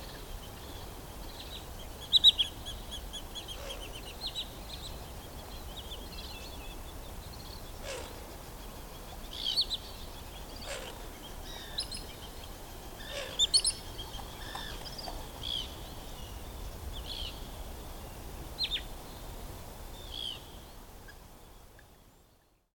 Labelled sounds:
Wood Sandpiper (Tringa glareola)